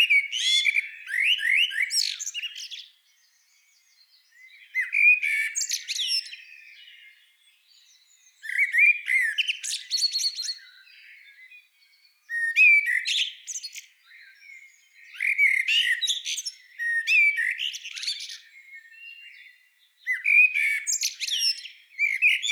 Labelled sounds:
Common Blackbird (Turdus merula)
- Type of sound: dawn song